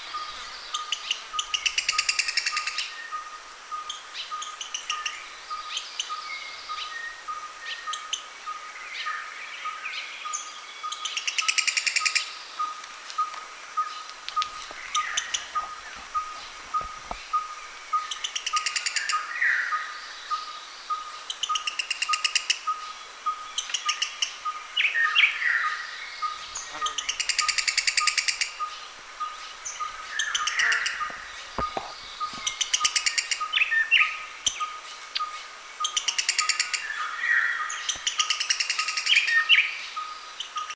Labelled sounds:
Groundscraper Thrush (Turdus litsitsirupa)
- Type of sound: call